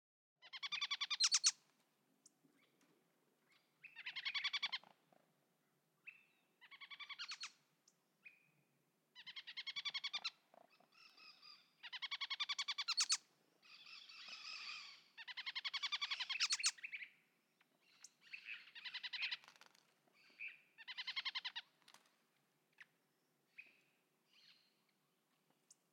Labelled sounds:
Black-bellied Antwren (Formicivora melanogaster)
- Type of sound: song
- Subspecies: bahiae
- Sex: female
- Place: Aiuaba, Ceará, Brazil
- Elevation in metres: 460
- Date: 2018-07-28 06:47
- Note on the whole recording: Registro gravado na Estação Ecológica de Aiuaba sob a licença Sisbio nº 58248 em projeto da Associação de Pesquisa e Preservação de Ecossistemas Aquáticos financiado pela Fundação Grupo Boticário de Proteção à Natureza. Em arbusto de caatinga, deslocando-se em galhos a um metro do solo. Um macho acompanhava silenciosamente a fêmea que vocalizava. Hemitriccus margaritaceiventer se movia no mesmo arbusto